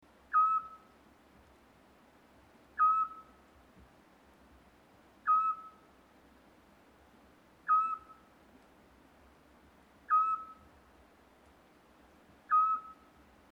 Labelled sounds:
Eurasian Scops Owl (Otus scops)
- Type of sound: song
- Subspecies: pulchellus
- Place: Tau Samal Hotel, Almaty, Kazakhstan
- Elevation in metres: 1650
- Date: 2007-05-08 21:00
- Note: In snowy conditions